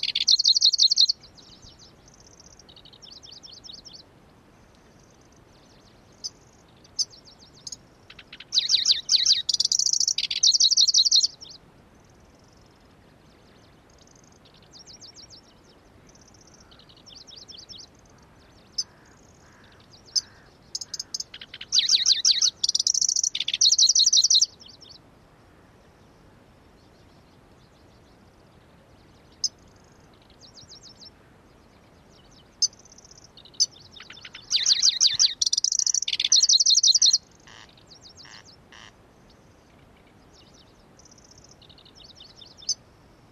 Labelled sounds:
Pallas's Grasshopper Warbler (Helopsaltes certhiola)
- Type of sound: song